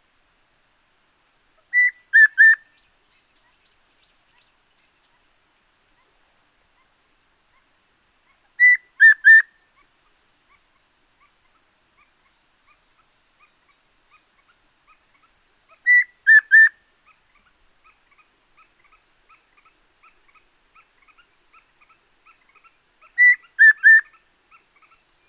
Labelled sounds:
Bay Antpitta (Grallaria capitalis)
- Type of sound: song